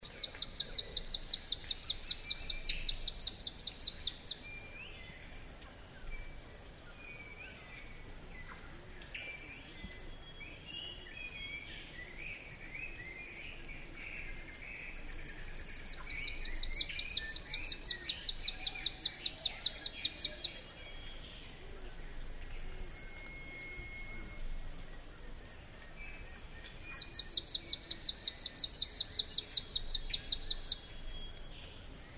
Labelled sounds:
Black Sunbird (Leptocoma aspasia)
- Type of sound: song
- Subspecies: aspasia
- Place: Km14 Boystown Road, Kiunga, Western Province, Papua New Guinea
- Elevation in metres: 30
- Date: 2007-06-29 07:03